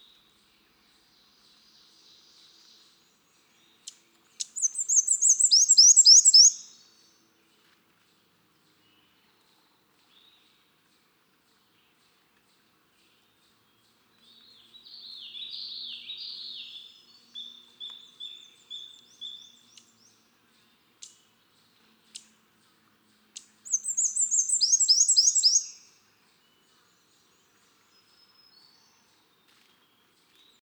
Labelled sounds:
Black-and-white Warbler (Mniotilta varia)
- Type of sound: song